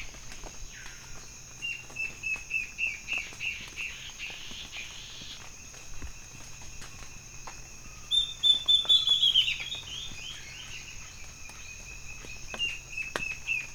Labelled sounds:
Southern Chestnut-tailed Antbird (Sciaphylax hemimelaena)
- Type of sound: song